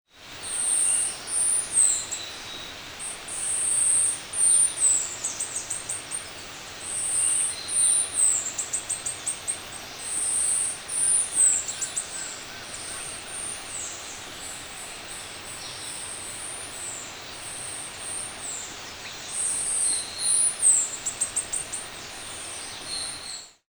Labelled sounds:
Ecuadorian Piedtail (Phlogophilus hemileucurus)
- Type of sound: song
- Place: Wildsumaco, 5km NW Guagua Sumaco, Napo, Ecuador
- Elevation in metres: 1450
- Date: 2011-02-26 7:20